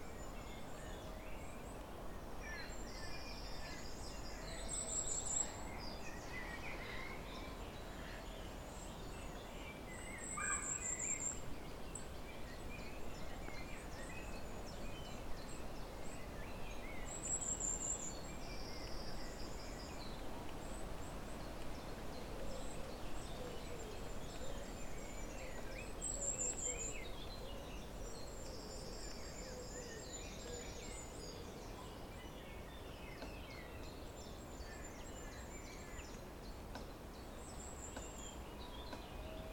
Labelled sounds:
Goldcrest (Regulus regulus)
- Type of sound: call